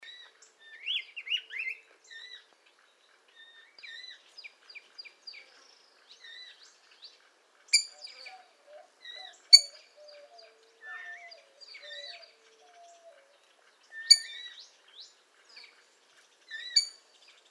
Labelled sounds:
Yellow Grosbeak (Pheucticus chrysopeplus)
- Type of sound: begging call, call
- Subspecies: dilutus
- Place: Las Cabras, Álamos, Sonora, Mexico
- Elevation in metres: 300
- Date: 2018-07-22 18:21
- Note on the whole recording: calls and song phrases of adult female and steady begging calls from two fledged juveniles